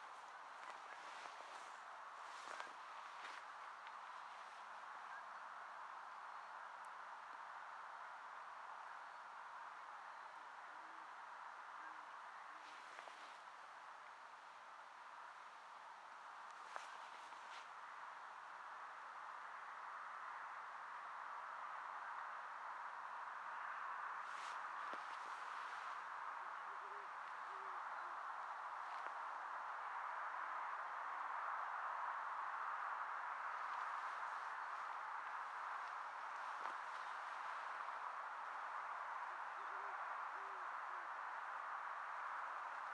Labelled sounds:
Great Horned Owl (Bubo virginianus)
- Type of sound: song